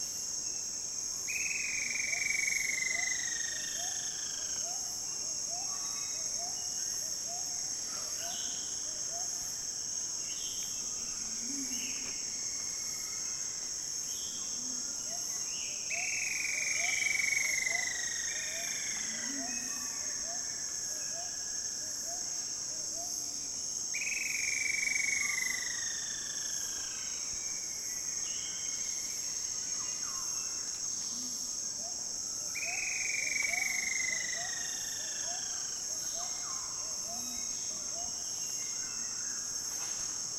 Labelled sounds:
Red-breasted Paradise Kingfisher (Tanysiptera nympha)
- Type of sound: song
- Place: Klasow Valley, Sorong, Papua Barat, Indonesia
- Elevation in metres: 100
- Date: 2017-11-03 09:00